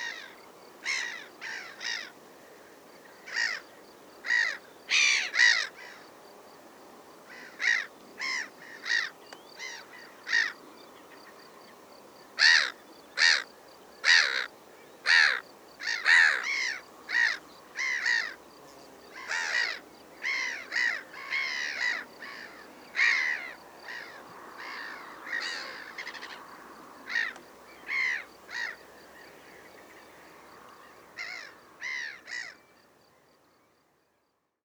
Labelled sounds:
Black-headed Gull (Chroicocephalus ridibundus)
- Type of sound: flight call